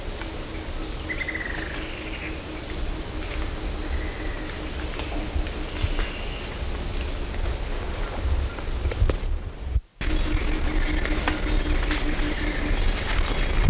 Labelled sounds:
Black-girdled Barbet (Capito dayi)
- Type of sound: song
- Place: Noel Kempff Mercado National Park, Lago Caiman, Bolivia
- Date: 2002-12-15 07:00
- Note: Perch height 20 m. Distance to mike: 35 m. Response to playback. Bird approached on playback. two short cuts, one before and one after playback. Habitat: Evergreen lowland forest, Seasonally flooded forest. Ref: NKM17A125